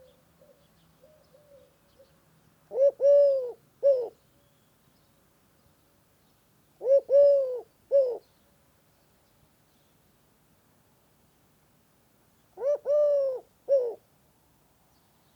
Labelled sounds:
Eurasian Collared Dove (Streptopelia decaocto)
- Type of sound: song